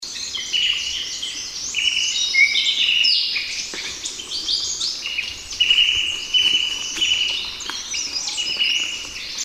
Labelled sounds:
Lesser Racket-tailed Drongo (Dicrurus remifer)
- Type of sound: song
- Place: Jim Corbett National Park, Pauri Garhwal, Uttarakhand, India
- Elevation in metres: 400
- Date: 2012-11-07 06:30